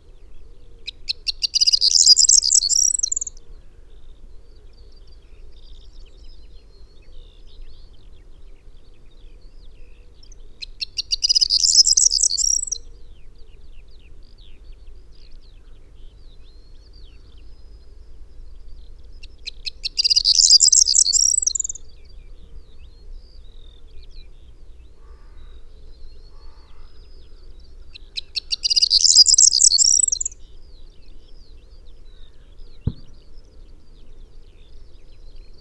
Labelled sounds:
Corn Bunting (Emberiza calandra)
- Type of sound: song